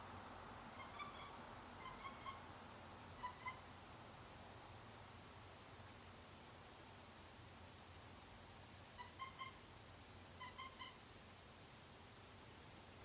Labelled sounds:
Common Moorhen (Gallinula chloropus)
- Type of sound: flight call, nocturnal flight call
- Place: Bidasoaldea (near Hondarribia), Gipuzkoa, Euskadi, Spain
- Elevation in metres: 10
- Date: 2021-04-29 23:30